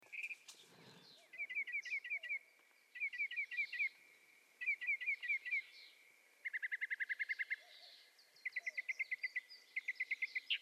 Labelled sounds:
Northern Mockingbird (Mimus polyglottos)
- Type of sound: song
- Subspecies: polyglottos
- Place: Leslie Canyon National Wildlife Refuge, Cochise County, Arizona, United States
- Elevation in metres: 1400
- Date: 2020-06-22 06:25